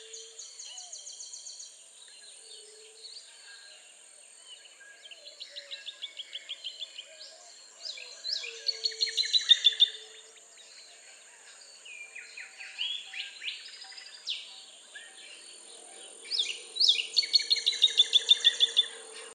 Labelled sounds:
Northern Cardinal (Cardinalis cardinalis)
- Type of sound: song